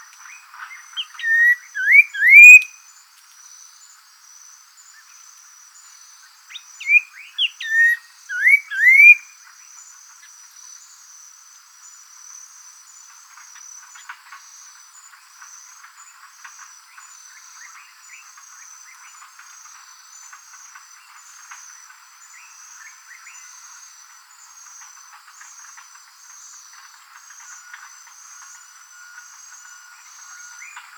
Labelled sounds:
Tanzanian Illadopsis (Illadopsis distans)